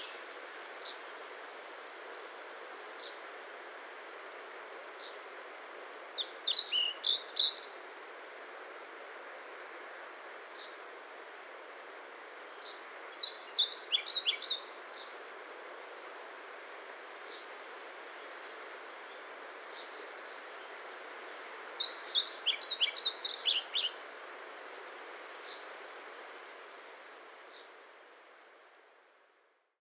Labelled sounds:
European Pied Flycatcher (Ficedula hypoleuca)
- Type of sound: song